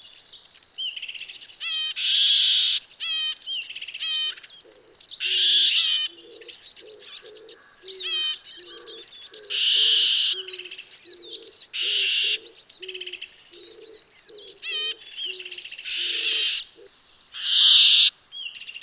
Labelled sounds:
Kashmir Nuthatch (Sitta cashmirensis)
- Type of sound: call